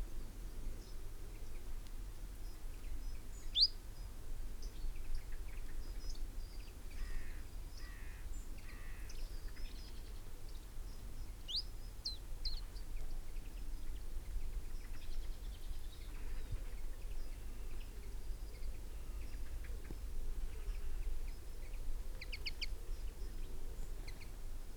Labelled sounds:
Common Chiffchaff (Phylloscopus collybita)